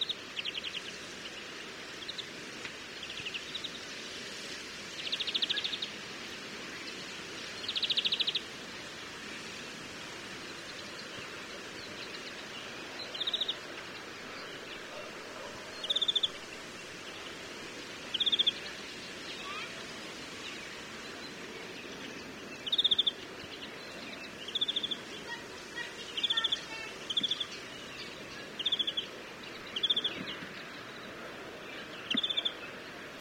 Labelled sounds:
European Greenfinch (Chloris chloris)